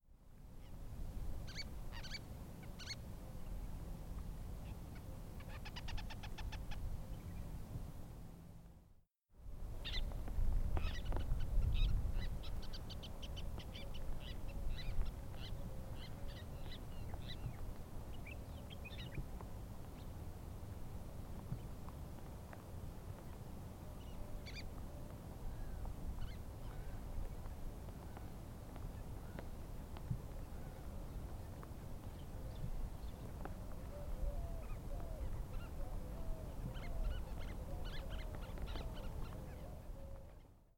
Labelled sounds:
Saunders's Tern (Sternula saundersi)
- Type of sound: call, flight call
- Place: Lulu Island, Abu Dhabi, United Arab Emirates
- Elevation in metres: 0
- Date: 2020-03-14 10:00
- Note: 7 birds on beach, all bar one an adult in breeding plumage. Two cuts, taken a minute apart of flying birds calling